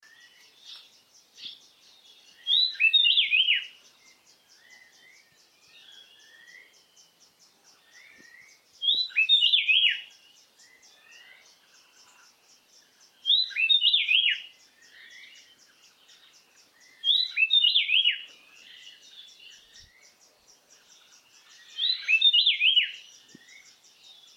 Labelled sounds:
White-breasted Wood Wren (Henicorhina leucosticta)
- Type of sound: call
- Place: Wilson Botanical Garden, Las Cruces, Puntaneras, Costa Rica
- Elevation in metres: 1200
- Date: 2014-03-26 07:30